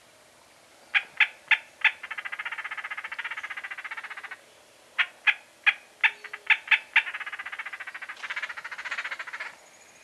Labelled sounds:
Henna-capped Foliage-gleaner (Clibanornis rectirostris)